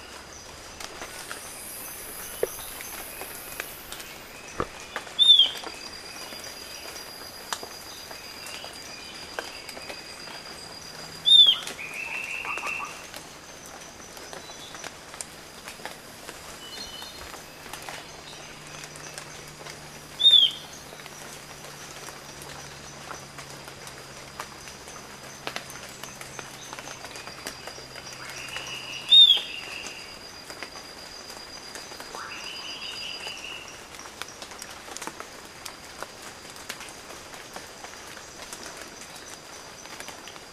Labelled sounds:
Ochre-breasted Antpitta (Grallaricula flavirostris)
- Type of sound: song